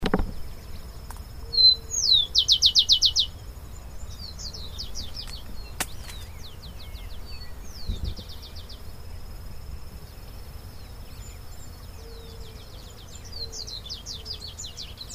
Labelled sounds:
Rufous-collared Sparrow (Zonotrichia capensis)
- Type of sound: song
- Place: Aeropuerto de Parana, ciudad de Parana, Entre Rios, Argentina
- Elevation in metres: 50
- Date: 2011-12-05